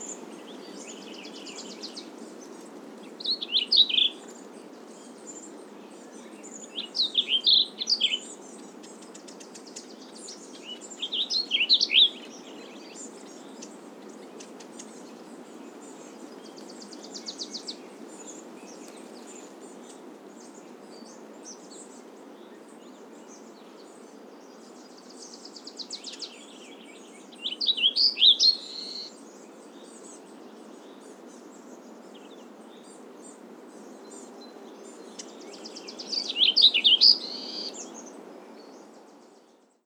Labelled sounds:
Warbling Vireo (Vireo gilvus)
- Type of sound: song